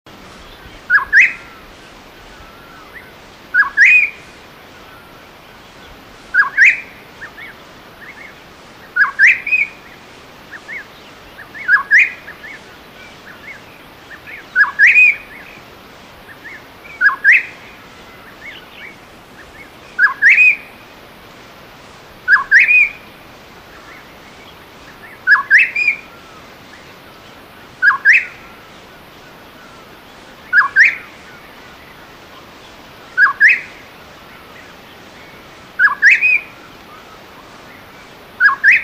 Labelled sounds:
Black-streaked Scimitar Babbler (Erythrogenys gravivox)
- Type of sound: song
- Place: Nangongshan, Mengla, Xishuangbanna Daizuzizhizhou, Yunnan Sheng, China
- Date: 1990-03-13 11:00
- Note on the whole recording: open grassy, scrubby hillside with second growth. This recording was first made available on Jelle Scharringa's DVD compilation, Birds of Tropical Asia